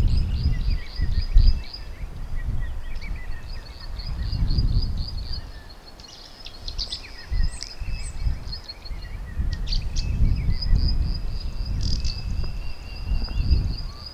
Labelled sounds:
Common Scimitarbill (Rhinopomastus cyanomelas)
- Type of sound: call